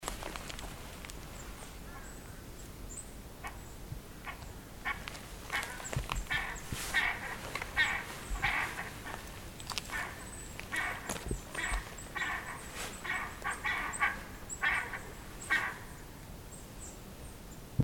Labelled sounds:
Brown Eared Pheasant (Crossoptilon mantchuricum)
- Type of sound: call
- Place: Lingkongshan, Changzhi, Shanxi, China
- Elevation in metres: 1700
- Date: 2021-08-05 07:30